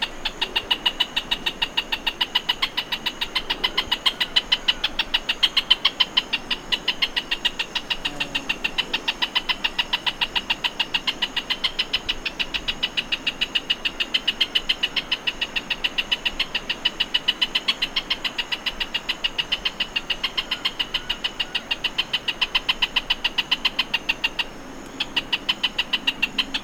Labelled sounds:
Pinto's Spinetail (Synallaxis infuscata)
- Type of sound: alarme